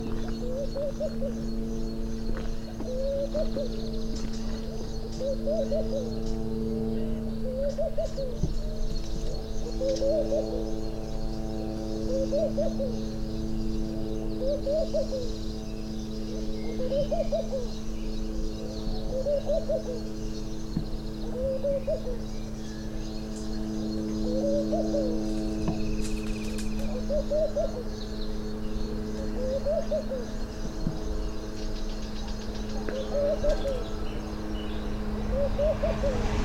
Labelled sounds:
Laughing Dove (Spilopelia senegalensis)
- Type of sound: song
- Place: En Hod East (near Ein Hod), Hadera, Haifa District, Israel
- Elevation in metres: 140
- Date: 2019-03-23 08:30
- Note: wildtronics mono amplyfied TAscam DR05